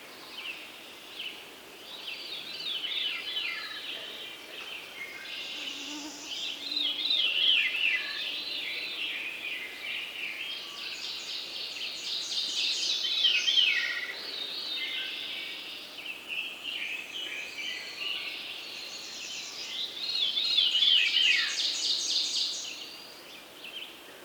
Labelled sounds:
Veery (Catharus fuscescens)
- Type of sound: song
- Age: adult
- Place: Brownfield Bog WMA, Oxford Co., Maine, United States
- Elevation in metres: 120
- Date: 2017-06-11 5:55